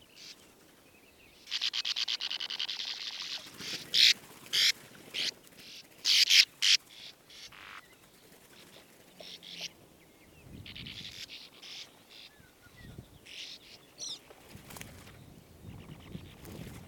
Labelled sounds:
Sand Martin (Riparia riparia)